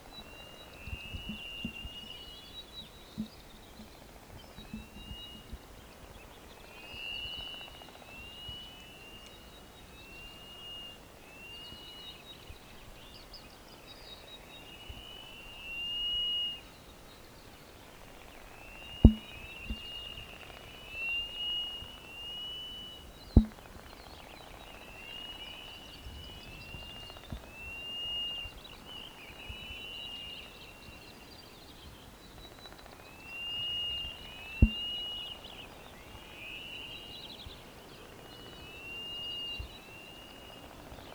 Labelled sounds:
Eastern Clapper Lark (Mirafra fasciolata)
- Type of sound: call